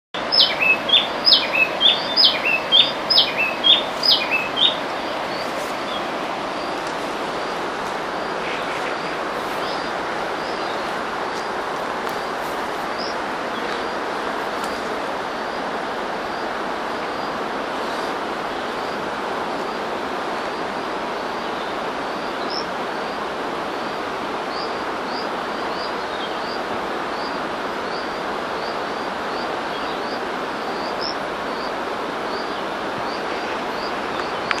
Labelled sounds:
Grey-breasted Wood Wren (Henicorhina leucophrys)
- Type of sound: song
- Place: Baños de Agua Santa, Cantón Baños, Tungurahua, Ecuador
- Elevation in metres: 2401
- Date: 2016-04-25 9:31
- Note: Song is only the first 5 seconds of recording. Heard in dense shrubbery. 4/25.9:31am.lowpoint